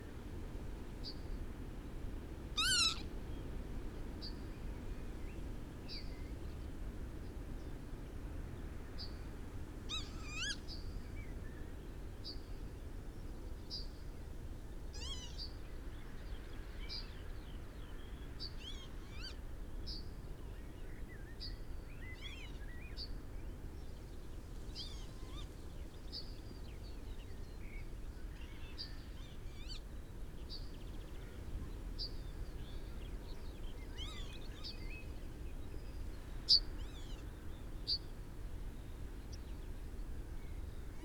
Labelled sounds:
Northern Lapwing (Vanellus vanellus)
- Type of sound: call
- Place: Ryedale District (near Helperthorpe), North Yorkshire, England, United Kingdom
- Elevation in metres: 80
- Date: 2013-05-21 08:22